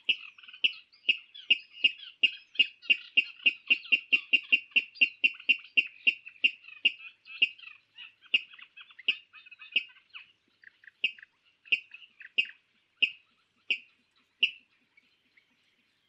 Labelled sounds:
Water Rail (Rallus aquaticus)
- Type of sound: call